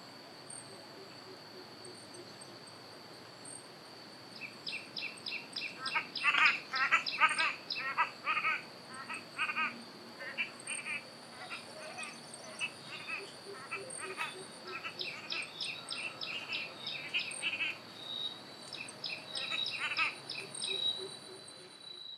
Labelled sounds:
Cotton Pygmy Goose (Nettapus coromandelianus)
- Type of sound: call